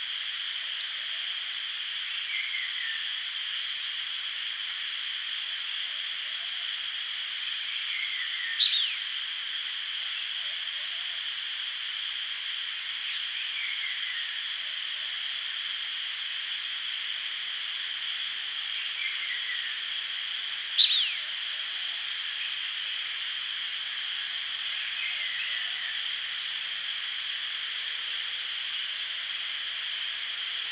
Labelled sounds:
Blackish Pewee (Contopus nigrescens)
- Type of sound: song